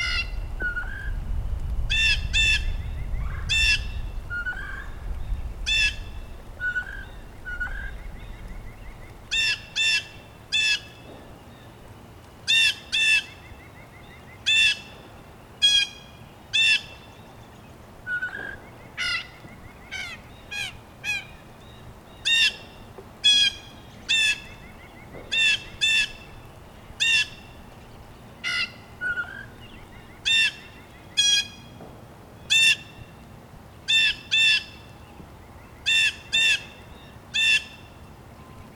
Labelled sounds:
Blue Jay (Cyanocitta cristata)
- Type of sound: call